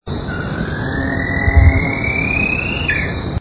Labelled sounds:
Russet-winged Spadebill (Platyrinchus leucoryphus)
- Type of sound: song
- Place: Mbaracayú, Canindeyu, Paraguay
- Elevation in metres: 200
- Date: 1996-06-18 6:30
- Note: song, very difficult to hear compared to its usual call